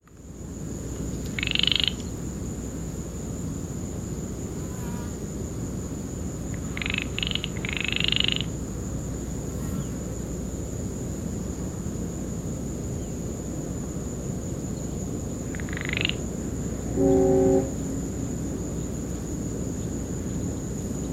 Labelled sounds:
Baillon's Crake (Zapornia pusilla)
- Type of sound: song
- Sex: male
- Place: Akrotiri, Akrotiri and Dhekelia, Cyprus
- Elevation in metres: 0
- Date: 2018-07-23 08:00
- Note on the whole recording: Bird flushed spontaneously few times from the reeds. There were 2-3 birds present